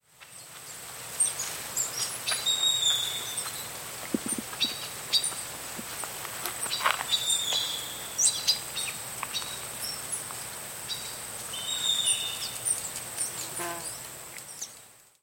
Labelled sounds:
Rufous Crab Hawk (Buteogallus aequinoctialis)
- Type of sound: song
- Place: Matoury, La Levée, French Guiana
- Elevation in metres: 10
- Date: 2019-08-20 11:00
- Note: Mangrove